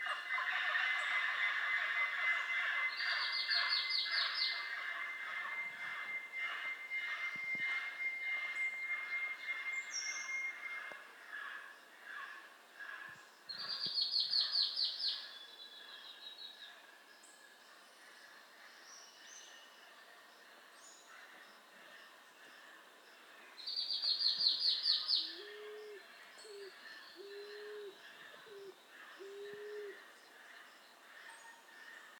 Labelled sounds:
Scaled Pigeon (Patagioenas speciosa)
- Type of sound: song